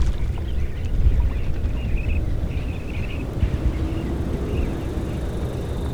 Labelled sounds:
Dunlin (Calidris alpina)
- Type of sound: call
- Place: Galloway, Atlantic County, New Jersey, United States
- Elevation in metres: 0
- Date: 2022-12-27 09:00